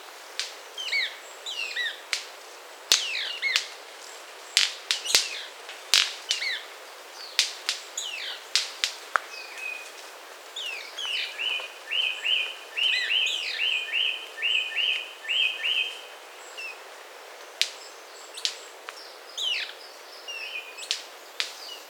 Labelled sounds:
Golden-collared Manakin (Manacus vitellinus)
- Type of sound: lekking